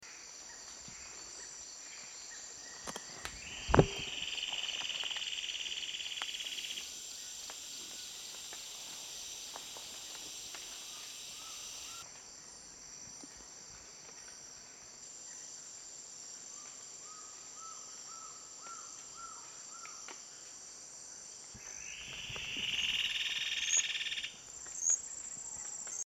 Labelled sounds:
Chestnut-belted Gnateater (Conopophaga aurita)
- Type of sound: song
- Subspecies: inexpectata
- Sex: male
- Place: Novo Airão, State of Amazonas, Brazil
- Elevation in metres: 70
- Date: 2019-08-08 06:30